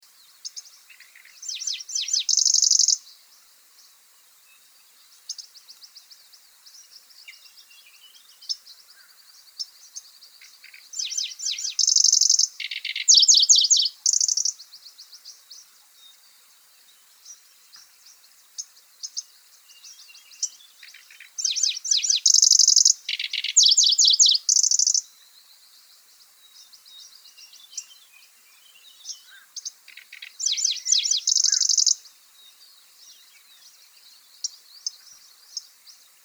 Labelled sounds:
Pallas's Grasshopper Warbler (Helopsaltes certhiola)
- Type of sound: call, song
- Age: adult
- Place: Wudaogou, chongli, Zhangjiakou, Hebei, China
- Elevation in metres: 2000
- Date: 2023-07-01 4:57
- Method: in the hand